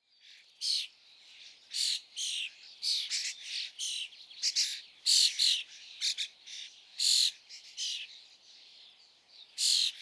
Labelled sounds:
Common Starling (Sturnus vulgaris)
- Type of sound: call